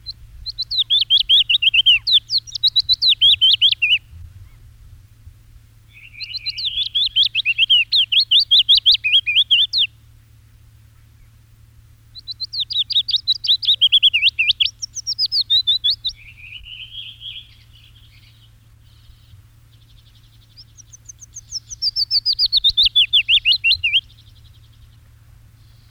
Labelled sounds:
Willow Warbler (Phylloscopus trochilus)
- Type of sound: song